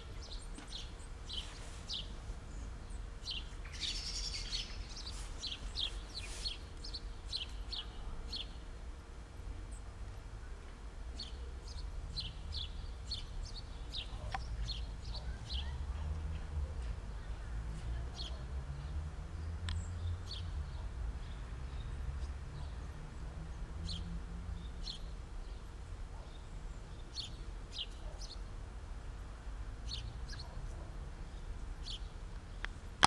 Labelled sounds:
House Sparrow (Passer domesticus)